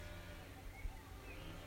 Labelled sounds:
Eurasian Hoopoe (Upupa epops)
- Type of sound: song
- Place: Beaumont-lès-Valence, Drôme, Auvergne-Rhône-Alpes, France
- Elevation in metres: 150
- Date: 2020-04-07 10:51